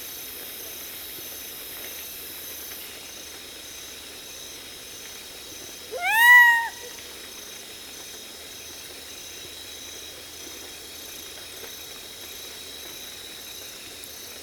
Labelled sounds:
Mottled Owl (Strix virgata)